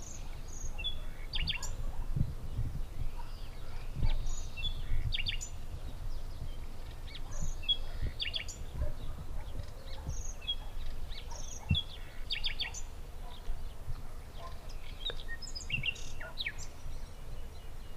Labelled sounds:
Common Nightingale (Luscinia megarhynchos)
- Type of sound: song